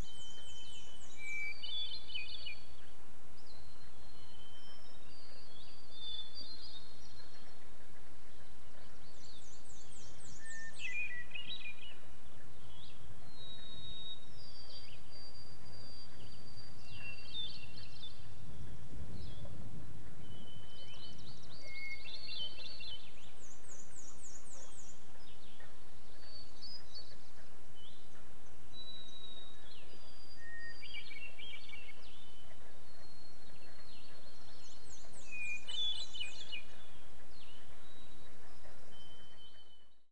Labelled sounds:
Hermit Thrush (Catharus guttatus)
- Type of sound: song